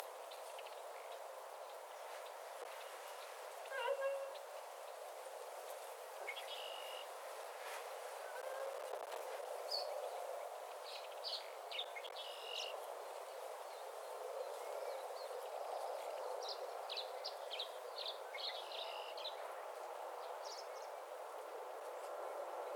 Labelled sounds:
Ruddy Duck (Oxyura jamaicensis)
- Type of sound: song
- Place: Lyndhurst, Bergen County, New Jersey, United States
- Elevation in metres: 0
- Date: 2022-04-15 08:30